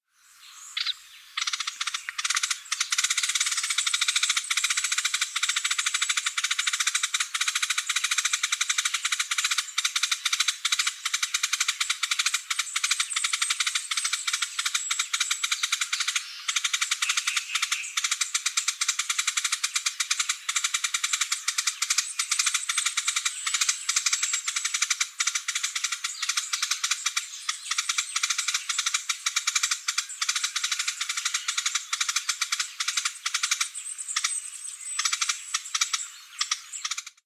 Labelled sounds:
Peruvian Wren (Cinnycerthia peruana)